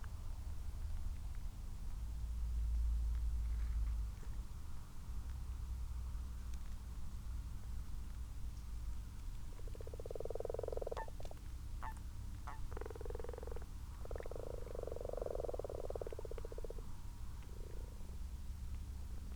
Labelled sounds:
Common Frog (Rana temporaria)
- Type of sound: advertisement call